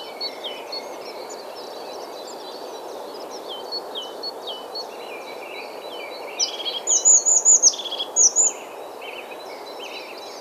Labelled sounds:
European Crested Tit (Lophophanes cristatus)
- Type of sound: alarm call